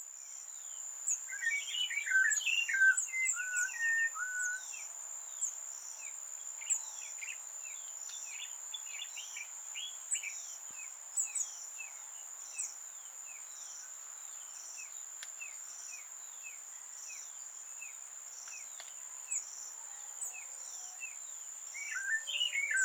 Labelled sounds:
Blue-shouldered Robin-Chat (Cossypha cyanocampter)
- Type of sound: song
- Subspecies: cyanocampter
- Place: Wulki Farm, Careysburg, Montserrado, Liberia
- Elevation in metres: 30
- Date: 2018-05-06 10:00